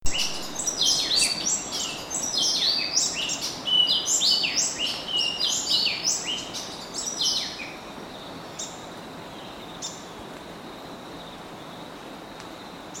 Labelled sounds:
Giant Sunbird (Dreptes thomensis)
- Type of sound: song
- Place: Monte Carmo, Sao Tome
- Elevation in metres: 130
- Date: 2016-08-08 18:00